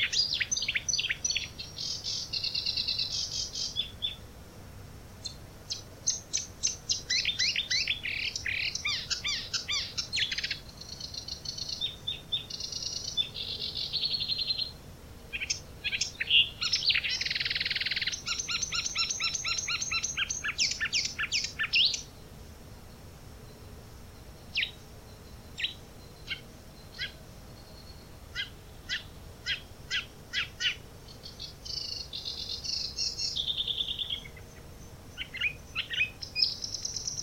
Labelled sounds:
Marsh Warbler (Acrocephalus palustris)
- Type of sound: song